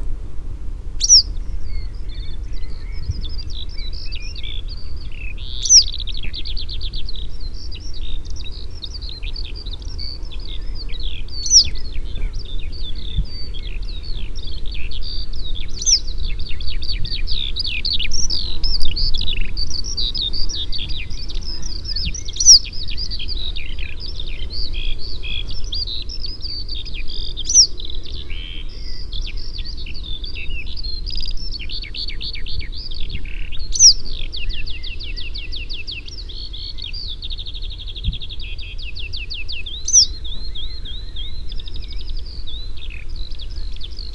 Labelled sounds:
Western Yellow Wagtail (Motacilla flava)
- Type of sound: call